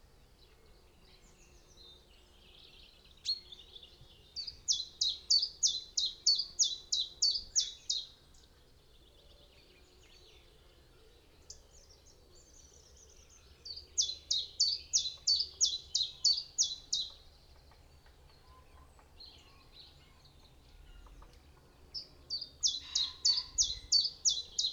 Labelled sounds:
Common Chiffchaff (Phylloscopus collybita)
- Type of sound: song